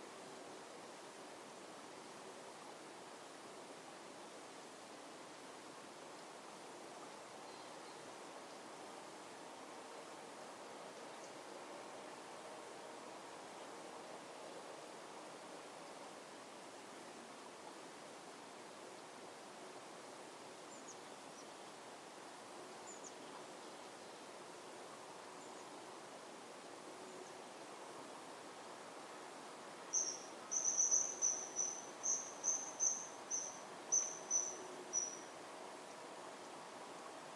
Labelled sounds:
Common Kingfisher (Alcedo atthis)
- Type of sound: flight call